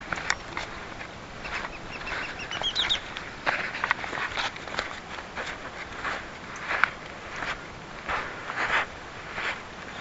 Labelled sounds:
Mouse-colored Tyrannulet (Phaeomyias murina)
- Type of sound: song
- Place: Puerto Ayacucho, Atures, Amazonas, Venezuela
- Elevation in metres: 60
- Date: 2011-03-24 13:30